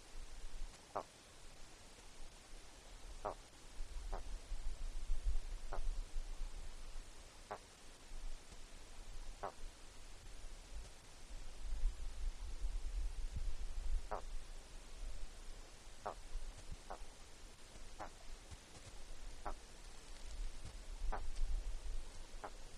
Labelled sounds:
Willow Ptarmigan (Lagopus lagopus)
- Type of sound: call